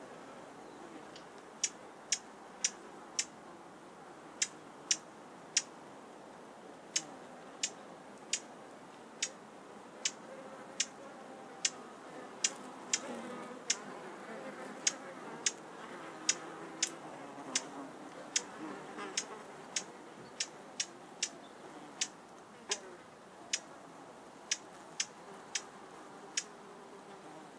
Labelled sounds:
Eurasian Blackcap (Sylvia atricapilla)
- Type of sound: call
- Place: Ballymoney, Wexford, County Wexford, Ireland
- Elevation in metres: 40
- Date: 2022-08-25 09:00